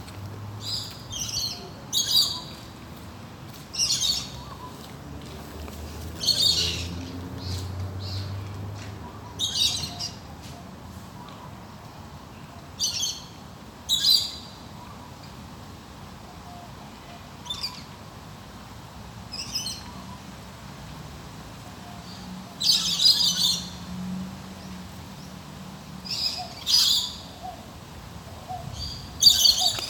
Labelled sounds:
Red-collared Lorikeet (Trichoglossus rubritorquis)
- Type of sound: call
- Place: Charles Darwin University, Darwin Municipality, Northern Territory, Australia
- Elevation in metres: 10
- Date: 2022-02-09 16:39